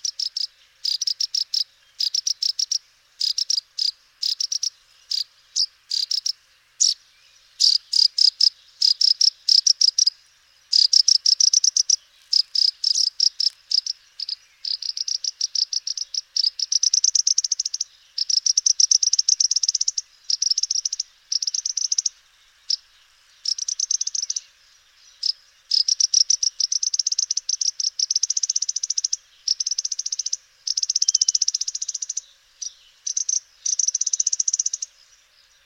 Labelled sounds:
Graceful Prinia (Prinia gracilis)